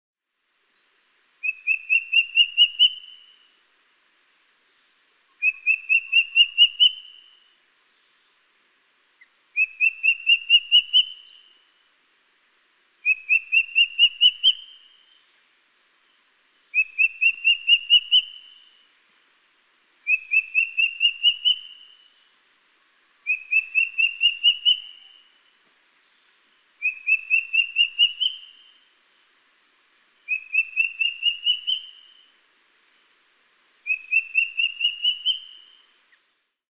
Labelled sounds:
Square-tailed Drongo-Cuckoo (Surniculus lugubris)
- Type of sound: song
- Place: Deremakot forest reserve, Sabah, Borneo, Malaysia
- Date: 2017-02-07 07:30